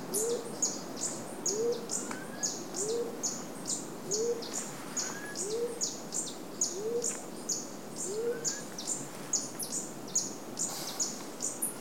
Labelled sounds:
Lesser Violetear (Colibri cyanotus)
- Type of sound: song